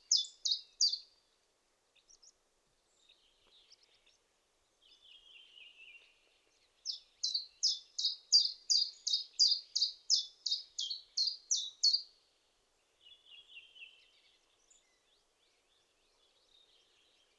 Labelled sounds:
Common Chiffchaff (Phylloscopus collybita)
- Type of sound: song